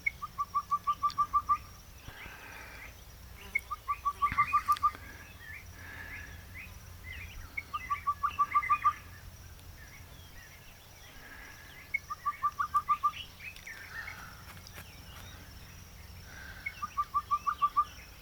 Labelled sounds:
Olive Bushshrike (Chlorophoneus olivaceus)
- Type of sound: song